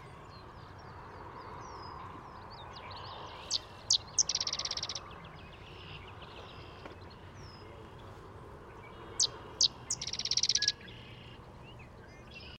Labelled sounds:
Sedge Wren (Cistothorus stellaris)
- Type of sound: song